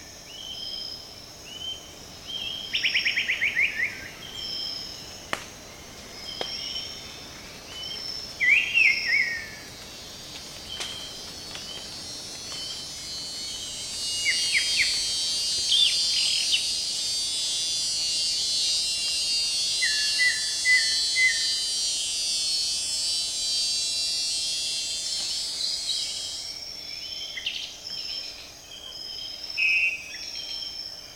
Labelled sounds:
Lawrence's Thrush (Turdus lawrencii)